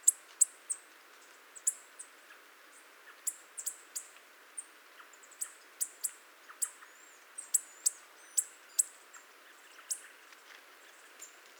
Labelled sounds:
Pardusco (Nephelornis oneilli)
- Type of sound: call